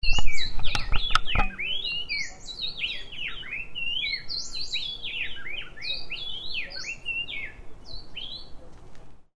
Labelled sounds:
Inca Wren (Pheugopedius eisenmanni)
- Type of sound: song
- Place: Santuario Historico Machu Picchu, Urubamba, Cuzco, Peru
- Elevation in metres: 2300
- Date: 2013-08-03 07:30